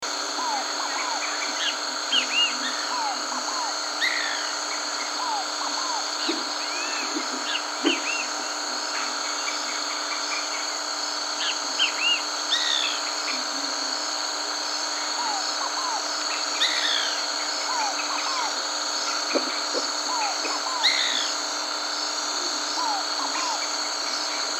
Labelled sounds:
Scaled Dove (Columbina squammata)
- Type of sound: song
- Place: Canaã dos Carajás, Canaã dos Carajás, Pará, Brazil
- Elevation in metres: 240
- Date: 2015-02-01 08:00